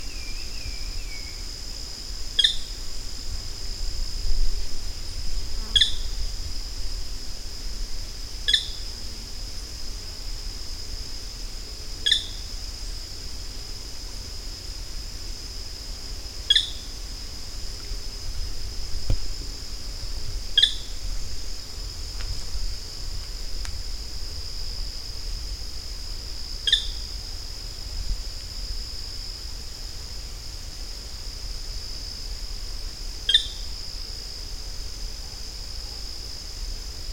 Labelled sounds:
Blackish Rail (Pardirallus nigricans)
- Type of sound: call
- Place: Bonfinópolis, Goiás, Brazil
- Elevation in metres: 900
- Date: 2019-03-30 08:00